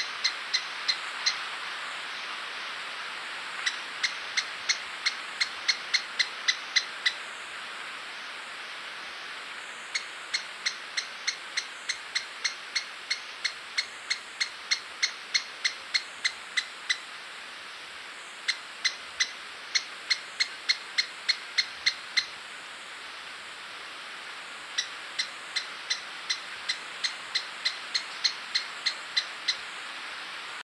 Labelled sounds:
Helmeted Pygmy Tyrant (Lophotriccus galeatus)
- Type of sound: call